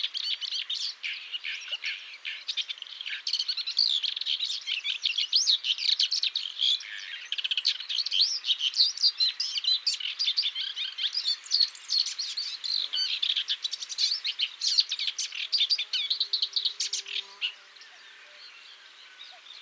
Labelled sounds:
Paddyfield Warbler (Acrocephalus agricola)
- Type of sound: song